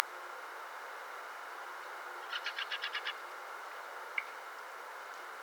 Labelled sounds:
Fieldfare (Turdus pilaris)
- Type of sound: nocturnal flight call
- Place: Bremerhaven, Bremen, Germany
- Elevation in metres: 10
- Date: 2023-11-12 02:00